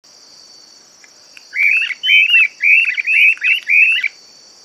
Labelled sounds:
Streamer-tailed Tyrant (Gubernetes yetapa)
- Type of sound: song
- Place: Piscicultura - Goiânia, Goiânia, Goiás, Brazil
- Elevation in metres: 700
- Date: 2017-08-08 16:42